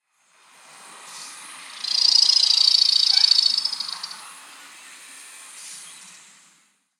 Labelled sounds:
Australasian Grebe (Tachybaptus novaehollandiae)
- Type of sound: song
- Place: Hasties Swamp National Park, Queensland, Australia
- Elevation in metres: 750
- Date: 2017-01-23 17:00